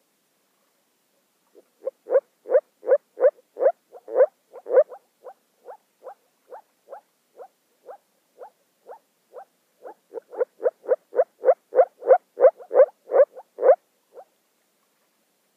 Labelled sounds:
Moor Frog (Rana arvalis)
- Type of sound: advertisement call
- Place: Arrondissement de Douai (near Rieulay), Nord, Hauts-de-France, France
- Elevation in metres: 20
- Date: 2008-03-30 01:00